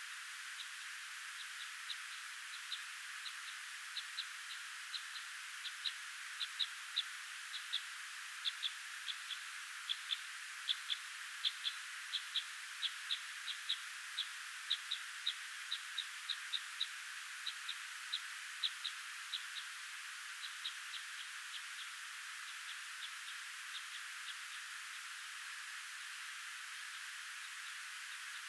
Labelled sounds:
Red Crossbill (Loxia curvirostra)